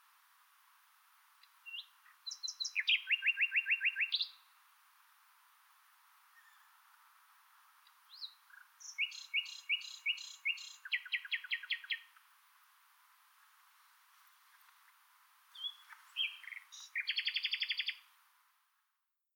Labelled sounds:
Common Nightingale (Luscinia megarhynchos)
- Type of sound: song